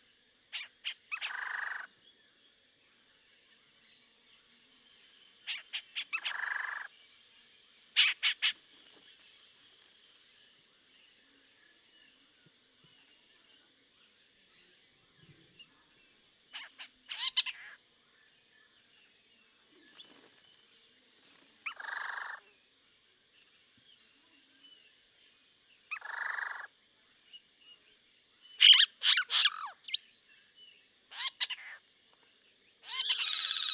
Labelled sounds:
Yellow-rumped Cacique (Cacicus cela)